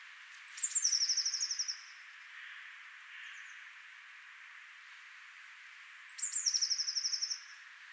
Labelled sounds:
Eurasian Blue Tit (Cyanistes caeruleus)
- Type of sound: song
- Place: Brunehaut, Hainaut, Wallonie, Belgium
- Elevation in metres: 20
- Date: 2021-01-09 10:00